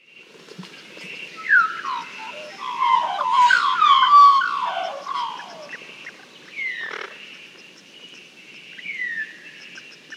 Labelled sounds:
Australian Magpie (Gymnorhina tibicen)
- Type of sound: call, song
- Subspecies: dorsalis
- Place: Congelin Dam, Dryandra Woodland, Western Australia, Australia
- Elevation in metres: 280
- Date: 2017-07-25 06:30